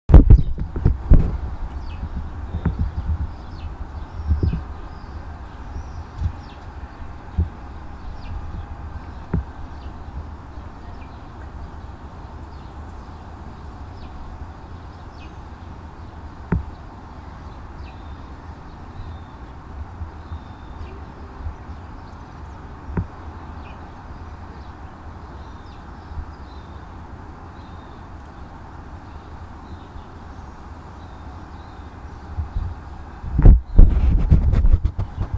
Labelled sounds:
House Sparrow (Passer domesticus)
- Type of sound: call, song
- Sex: female, male
- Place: sevilla, andalucía, Spain
- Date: 2014-04-11
- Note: Near my window, urban noise. Songs and diferent calls in breeding time. Part 4. Diferentes momentos en que se oyen las voces de los gorriones que viven cerca de mi casa. La grabación se ha realizado simplemente sacando la mano por mi ventana con el aparato. De fondo bastante ruido urbano. Parte 4